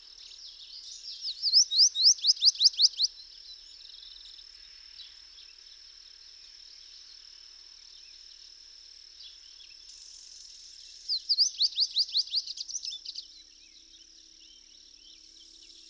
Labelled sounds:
Cinnamon-rumped Seedeater (Sporophila torqueola)
- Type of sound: song